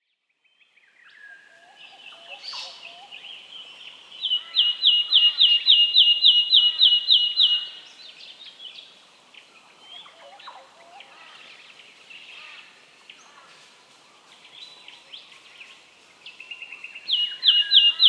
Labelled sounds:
Leaden Flycatcher (Myiagra rubecula)
- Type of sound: song
- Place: Mango Lagoon, Oyala-Thumotang NP, Queensland, Australia
- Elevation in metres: 80
- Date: 2018-08-30 09:30